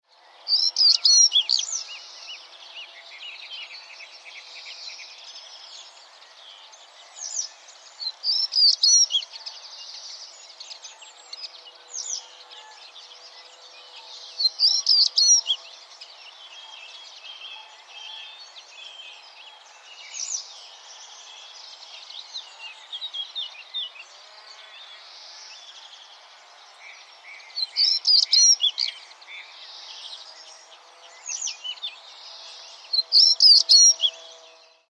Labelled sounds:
European Stonechat (Saxicola rubicola)
- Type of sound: song
- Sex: male
- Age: adult
- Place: Embalse da Fervenza, Brandomil, Zas, Galicia, Spain
- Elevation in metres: 280
- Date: 2023-04-07 10:30